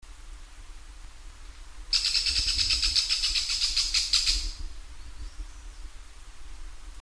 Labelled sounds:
Squirrel Cuckoo (Piaya cayana)
- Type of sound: flight call
- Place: Parque Municipal da Lagoa do Peri, Florianópolis, Santa Catarina, Brazil
- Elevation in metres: 30
- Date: 2010-03-10